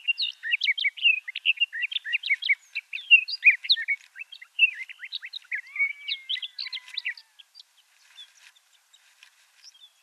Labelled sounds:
Sage Thrasher (Oreoscoptes montanus)
- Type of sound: song